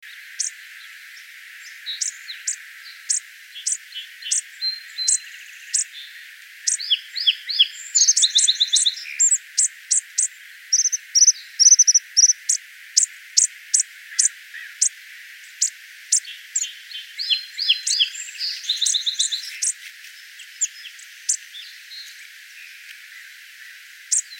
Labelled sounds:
American Bushtit (Psaltriparus minimus)
- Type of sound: call
- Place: Willamette Bluff, North Portland, Multnomah County, Oregon, United States
- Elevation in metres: 50
- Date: 2020-06-19 09:04